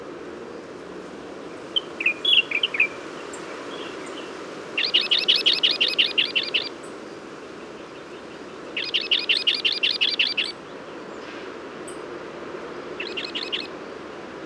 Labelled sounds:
Light-vented Bulbul (Pycnonotus sinensis)
- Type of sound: song
- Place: Dongyin Nursery, Taiwan
- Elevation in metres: 20
- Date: 2021-04-13 11:00